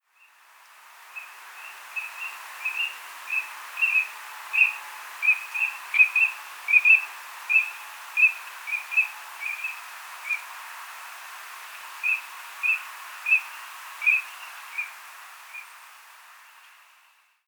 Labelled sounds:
Eurasian Teal (Anas crecca)
- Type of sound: call, nocturnal flight call
- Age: adult
- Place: Ida Gerhard, Netherlands
- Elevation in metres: 10
- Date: 2022-02-25 22:17